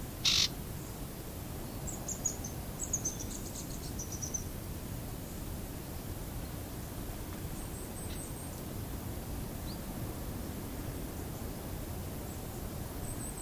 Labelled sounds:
Eurasian Reed Warbler (Acrocephalus scirpaceus)
- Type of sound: call